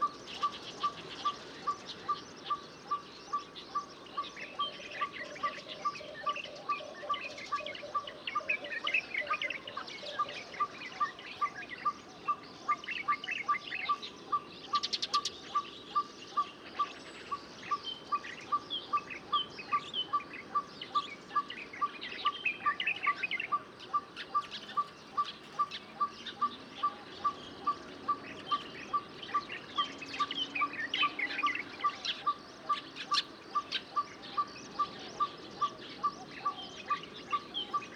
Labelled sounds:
White-breasted Waterhen (Amaurornis phoenicurus)
- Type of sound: call